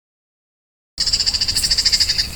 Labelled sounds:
Streak-backed Oriole (Icterus pustulatus)
- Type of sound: call
- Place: Oaxaca International Airport (near Santa Cruz Xoxocotlán), Santa Cruz Xoxocotlán, Oaxaca, Mexico
- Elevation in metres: 1500
- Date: 2024-02-02 09:16